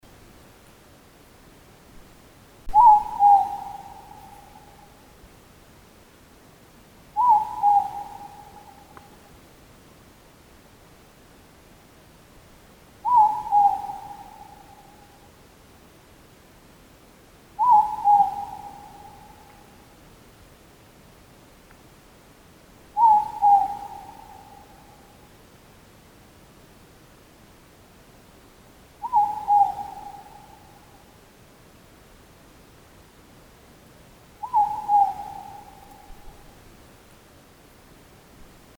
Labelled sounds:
Morepork (Ninox novaeseelandiae)
- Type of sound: song
- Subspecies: novaeseelandiae
- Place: New Zealand Bullock Creek Road, Paparoa National Park, Buller District, West Coast, New Zealand
- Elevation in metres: 90
- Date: 2012-11-25 22:12